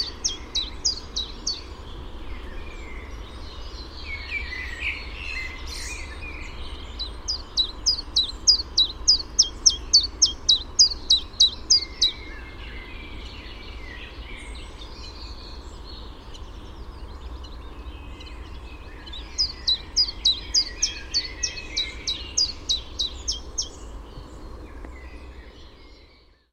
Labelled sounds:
Common Chiffchaff (Phylloscopus collybita)
- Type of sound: song